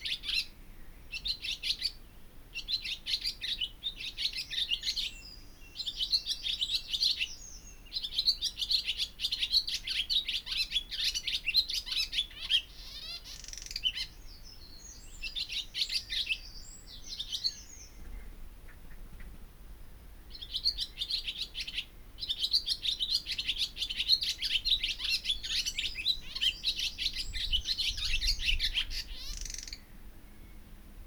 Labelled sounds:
Barn Swallow (Hirundo rustica)
- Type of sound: song